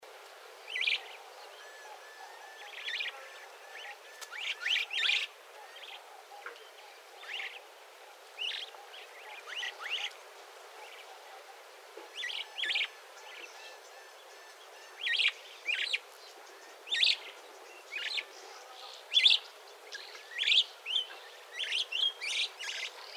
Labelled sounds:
Lesser Blue-eared Starling (Lamprotornis chloropterus)
- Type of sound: call
- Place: border region north of Suam, Kenya
- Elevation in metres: 1850
- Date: 2017-12-06 14:00